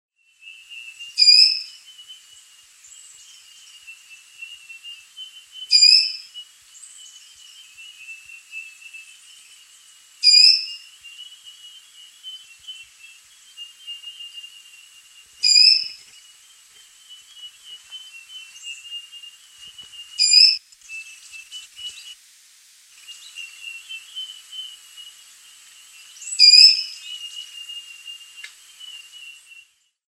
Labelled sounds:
Santa Marta Antpitta (Grallaria bangsi)
- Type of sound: call
- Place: Santa Marta Lorenzo road, Magdalena, Colombia
- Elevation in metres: 500
- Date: 1994-01-03 07:00
- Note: ID certainty 100%. (Archiv. tape 24 side A track 41 seq. B)